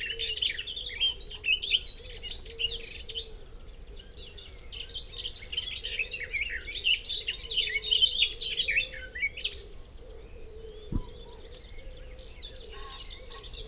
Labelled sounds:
Garden Warbler (Sylvia borin)
- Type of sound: song